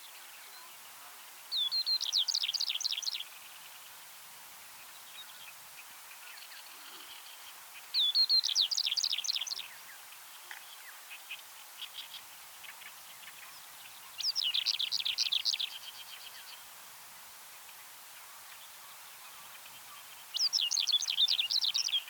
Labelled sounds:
Asian Short-toed Lark (Alaudala cheleensis)